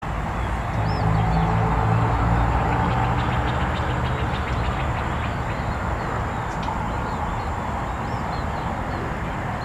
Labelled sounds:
Streak-eared Bulbul (Pycnonotus conradi)
- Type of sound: call
- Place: Tambon Nong Kae, Amphoe Hua Hin, Chang Wat Prachuap Khiri Khan, Thailand
- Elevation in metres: 20
- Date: 2016-02-02 09:00